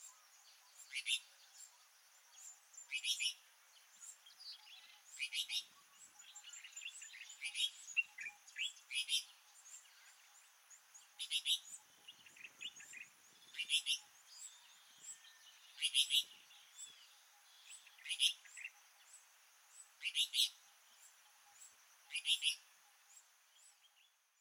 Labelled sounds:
Yellow-billed Shrike (Corvinella corvina)
- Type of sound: call